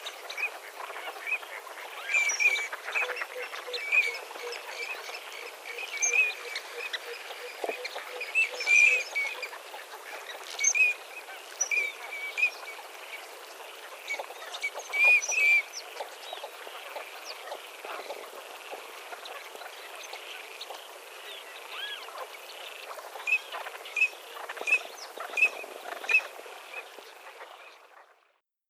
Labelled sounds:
Eurasian Teal (Anas crecca)
- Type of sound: call